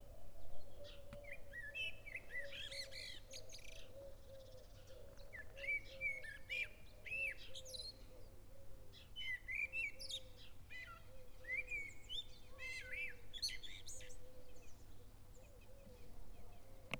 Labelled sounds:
Common Blackbird (Turdus merula)
- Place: Los Cristianos, Santa Cruz de Tenerife, Canary Islands, Spain
- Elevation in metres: 0
- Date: 2022-03-21 08:00